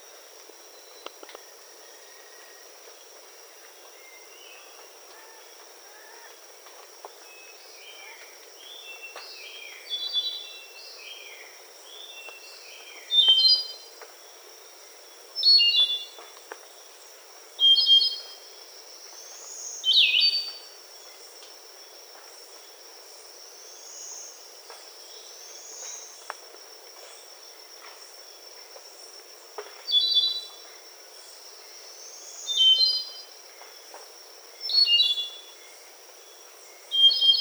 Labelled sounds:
Andean Solitaire (Myadestes ralloides)
- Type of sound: song